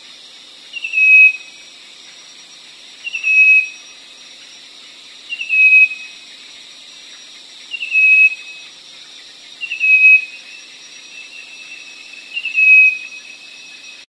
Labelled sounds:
Striped Wren-Babbler (Kenopia striata)
- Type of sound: song